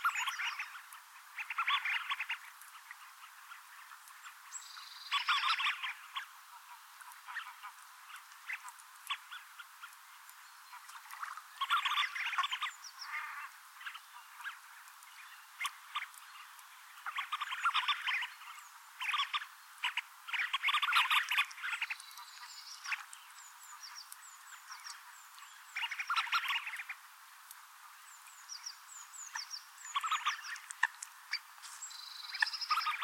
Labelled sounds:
Tufted Duck (Aythya fuligula)